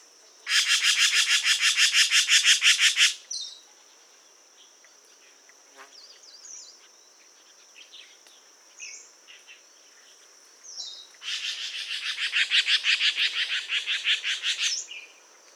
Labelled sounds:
Red-billed Blue Magpie (Urocissa erythroryncha)
- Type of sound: call
- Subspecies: erythroryncha
- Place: Mai Po NR, Hong Kong, China
- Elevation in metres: 0
- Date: 2021-11-19 10:30